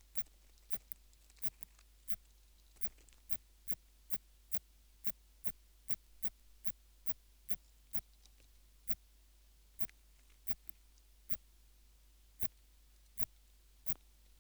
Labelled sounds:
Sickle-bearing Bush-cricket (Phaneroptera falcata)